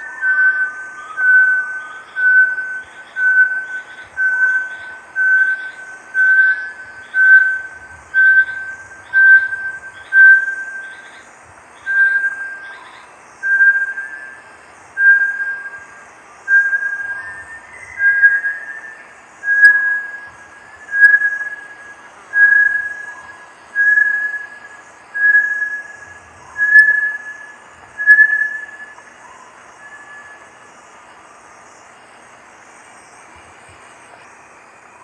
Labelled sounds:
Bartlett's Tinamou (Crypturellus bartletti)
- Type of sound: call, song
- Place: Igarapé Chandless-chá, Parque Estadual Chandless, Manuel Urbano, Acre, Brazil
- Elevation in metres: 200
- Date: 2008-02-20 17:20
- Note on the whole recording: DCB 606-1